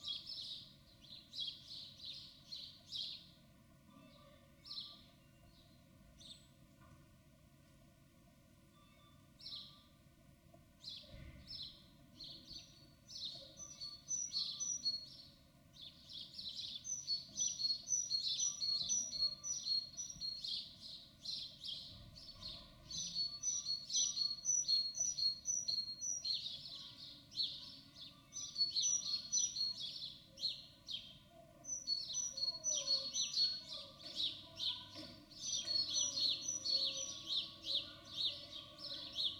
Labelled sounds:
House Sparrow (Passer domesticus)